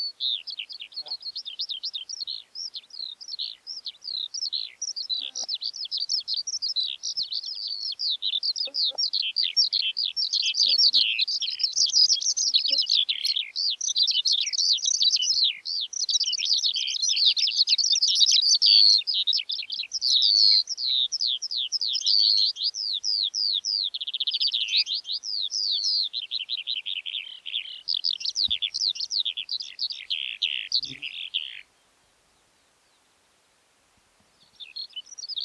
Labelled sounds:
Eurasian Skylark (Alauda arvensis)
- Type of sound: song